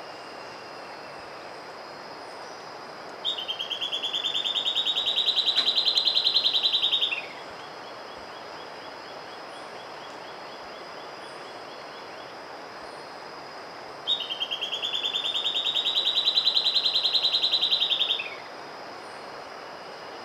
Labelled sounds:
Silvered Antbird (Sclateria naevia)
- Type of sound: song